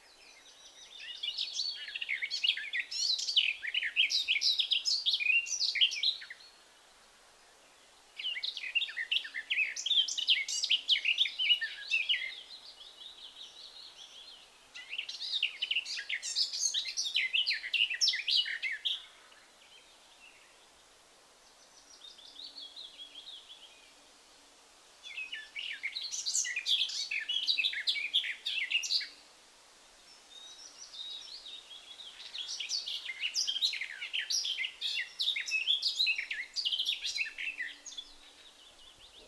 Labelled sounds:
Garden Warbler (Sylvia borin)
- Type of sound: song